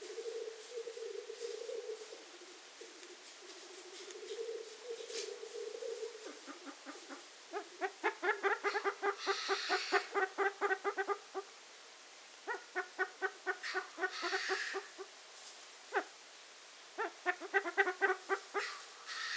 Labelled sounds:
Black Grouse (Lyrurus tetrix)